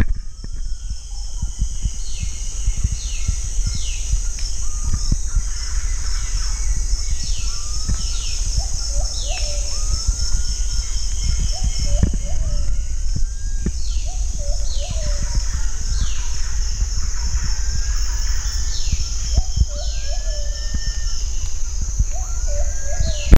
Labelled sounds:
Blue-throated Piping Guan (Pipile cumanensis)
- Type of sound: whistle